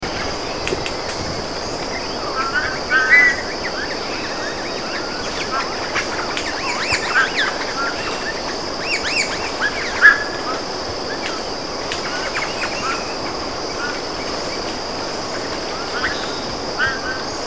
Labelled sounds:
Rufous-vented Laughingthrush (Pterorhinus gularis)
- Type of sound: call
- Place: Namdapha National Park, Changlang District, Arunachal Pradesh, India
- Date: 1998-01-02